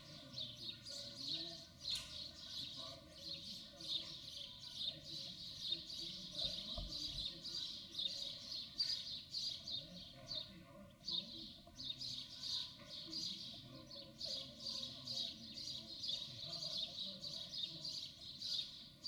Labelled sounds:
House Sparrow (Passer domesticus)